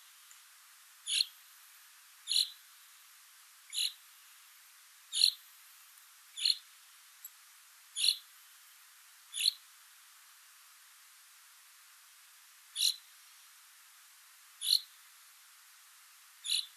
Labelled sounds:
Common Chaffinch (Fringilla coelebs)
- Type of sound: call